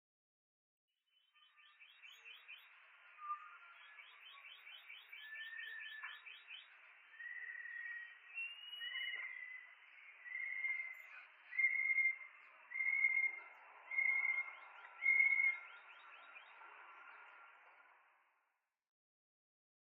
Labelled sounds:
Little Tinamou (Crypturellus soui)
- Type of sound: song
- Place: Reserva Natural la Primavera, Ibagué, Tolima, Colombia
- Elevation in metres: 1100
- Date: 2017-06-09 12:14